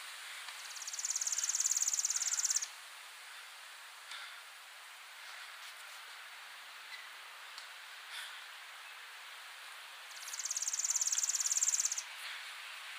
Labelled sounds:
Chipping Sparrow (Spizella passerina)
- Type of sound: song
- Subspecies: passerina
- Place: Dover, Kent County, Delaware, United States
- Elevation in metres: 10
- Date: 2016-03-31 14:00
- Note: Filtered wind noise. Bird singing in tree